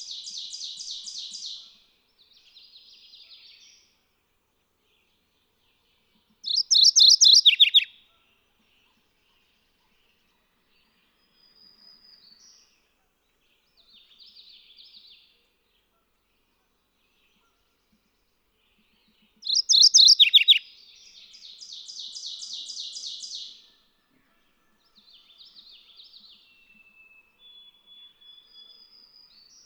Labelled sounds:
Mourning Warbler (Geothlypis philadelphia)
- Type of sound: song